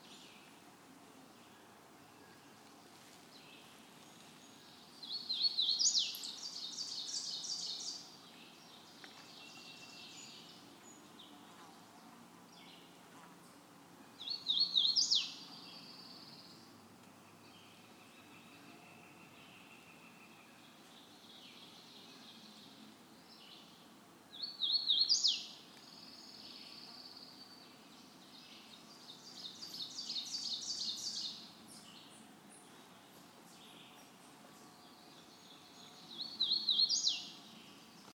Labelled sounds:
Magnolia Warbler (Setophaga magnolia)
- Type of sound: song